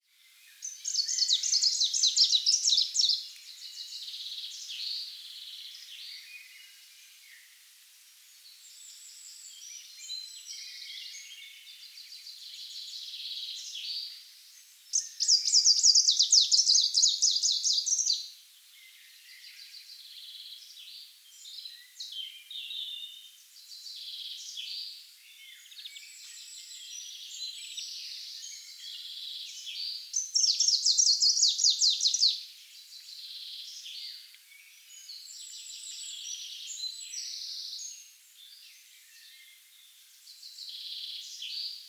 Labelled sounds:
Greenish Warbler (Phylloscopus trochiloides)
- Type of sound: song
- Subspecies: viridanus
- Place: Rozendijk, Staatsbossen, Texel, Noord-Holland, Netherlands
- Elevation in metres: 10
- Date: 2019-05-25 09:00